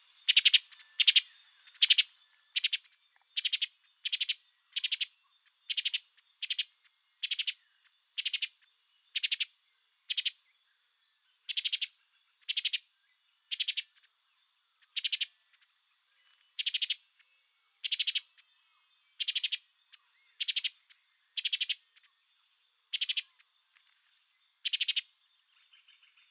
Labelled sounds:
Narrow-billed Tody (Todus angustirostris)
- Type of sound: song
- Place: El Aceitellar, Pedernales, Dominican Republic
- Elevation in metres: 950
- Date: 2016-03-18 08:00